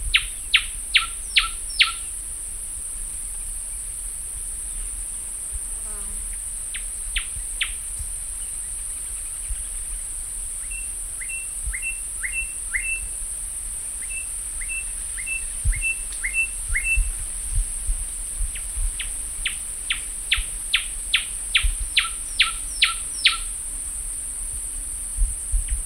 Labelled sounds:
Rusty-breasted Whistler (Pachycephala fulvotincta)
- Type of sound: song